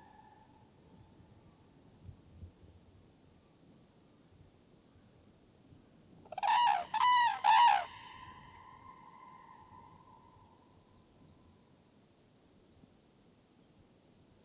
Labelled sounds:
Common Crane (Grus grus)
- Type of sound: flight call